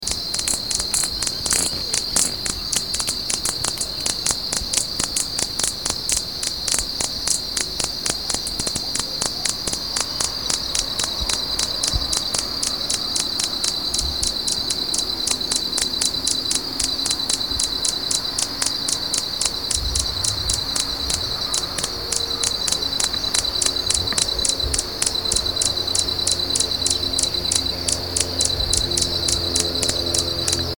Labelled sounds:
Violet-capped Woodnymph (Thalurania glaucopis)
- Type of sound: call
- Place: Parque Estadual Lago Azul, Campo Mourão, Paraná, Brazil
- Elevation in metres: 650
- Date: 2013-07-16 17:30